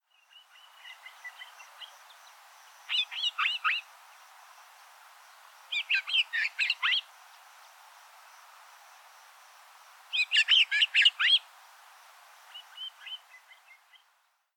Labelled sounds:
Pied Starling (Lamprotornis bicolor)
- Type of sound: call
- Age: adult
- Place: JB Marks Local Municipality, Southern DC, North West, South Africa
- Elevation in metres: 1400
- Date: 2020-01-14 14:30
- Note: Flock calling from telephone wire in farmyard